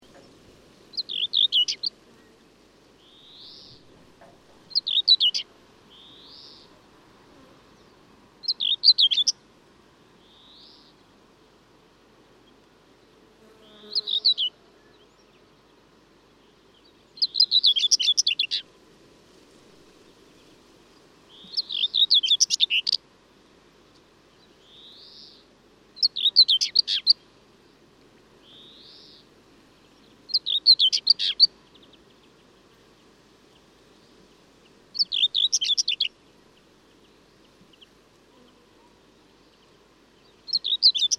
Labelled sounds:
Common Whitethroat (Curruca communis)
- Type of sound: song
- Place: Bialowieza, Poland
- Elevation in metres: 170
- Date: 2012-05-21 00:00